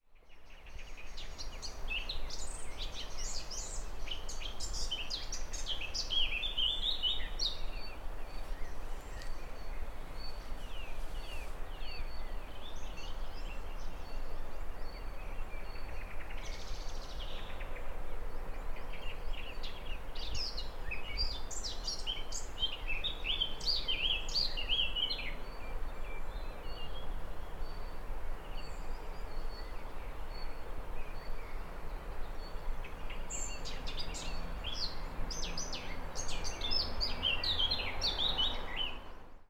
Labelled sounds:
Eurasian Blackcap (Sylvia atricapilla)
- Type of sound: song
- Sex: male
- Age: adult
- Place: Borjomi-Kharagauli NP - HQ area, Georgia
- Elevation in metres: 850
- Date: 2022-05-04 06:00
- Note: Male singing in early spring foliage on forested hillside near start of trail